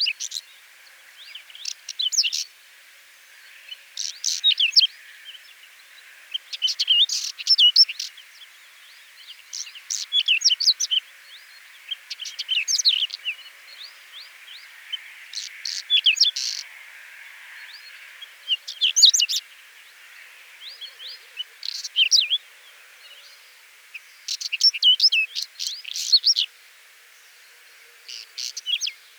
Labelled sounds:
Whinchat (Saxicola rubetra)
- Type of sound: song